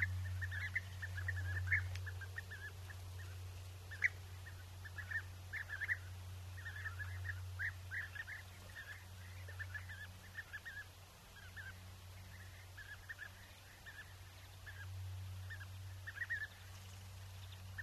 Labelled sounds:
European Bee-eater (Merops apiaster)